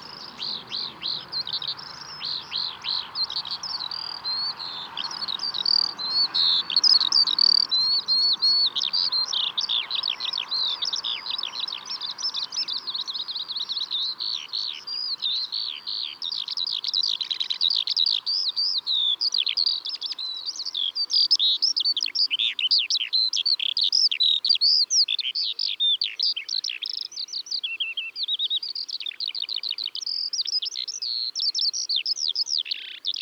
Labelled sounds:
Eurasian Skylark (Alauda arvensis)
- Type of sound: song